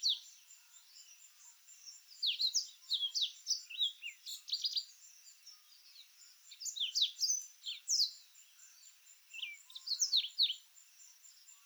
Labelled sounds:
Yellow-fronted Canary (Crithagra mozambica)
- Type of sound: song